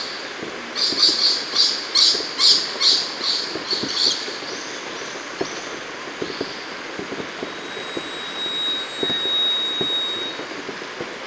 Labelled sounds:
Glossy-mantled Manucode (Manucodia ater)
- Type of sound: song